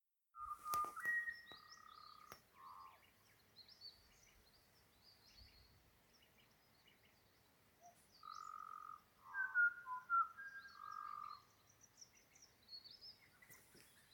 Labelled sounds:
Pied Butcherbird (Cracticus nigrogularis)
- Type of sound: song
- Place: Christmas Rock Walk, Wongan Hills, Shire of Wongan-Ballidu, Western Australia, Australia
- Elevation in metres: 300
- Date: 2020-10-08 07:30
- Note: Recording not modified. Two birds sitting in a tree, a short distance away from the recordist. Flew away just before recording concluded. Weather relatively clear, cloud cover <40%